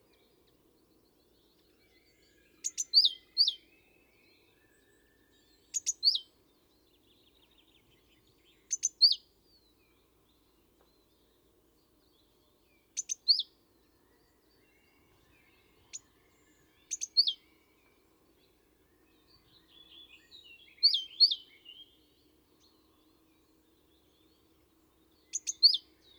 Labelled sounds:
Great Tit (Parus major)